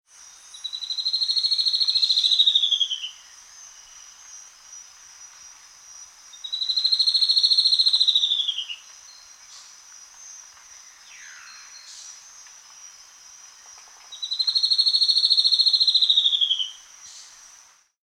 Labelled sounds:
Spot-winged Antbird (Myrmelastes leucostigma)
- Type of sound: song
- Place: ACTS Explornapo, Loreto, Peru
- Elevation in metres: 120
- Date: 2010-07-23 6:45